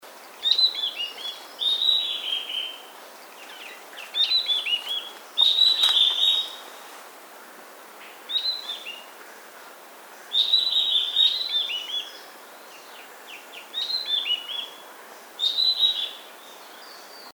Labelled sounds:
Mountain Wren-Babbler (Gypsophila crassa)
- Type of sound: duet, song
- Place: Mount Kinabalu, Sabah, Borneo, Malaysia
- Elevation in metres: 1830
- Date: 2008-07-08 07:12